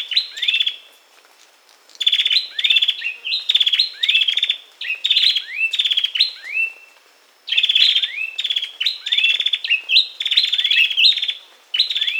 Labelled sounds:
Olive-backed Tailorbird (Orthotomus sepium)
- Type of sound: song